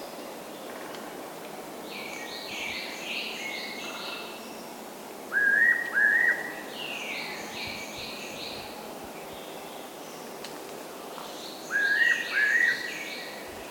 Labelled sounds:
Fairy Pitta (Pitta nympha)
- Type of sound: song